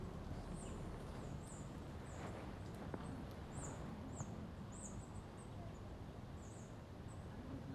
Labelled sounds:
Hawfinch (Coccothraustes coccothraustes)
- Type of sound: call
- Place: Veselyanka, Zaporiz'kyi district, Zaporizhia Oblast, Ukraine
- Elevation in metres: 40
- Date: 2023-10-22 11:00